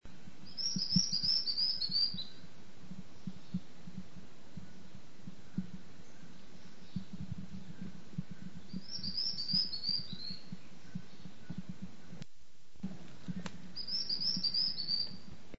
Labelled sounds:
White-bibbed Antbird (Myrmoderus loricatus)
- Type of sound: song
- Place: Aug. Rushi, Brazil